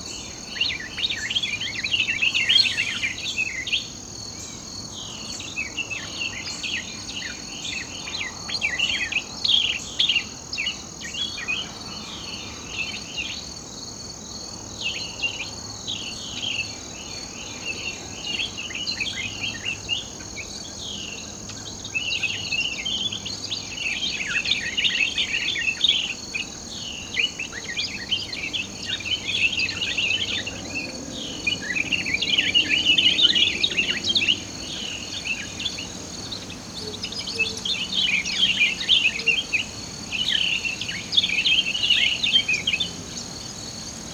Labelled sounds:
Carolina Wren (Thryothorus ludovicianus)
- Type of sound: song